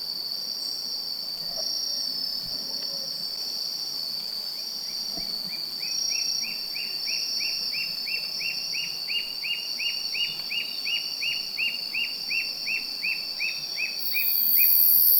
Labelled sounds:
Rusty-breasted Nunlet (Nonnula rubecula)
- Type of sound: song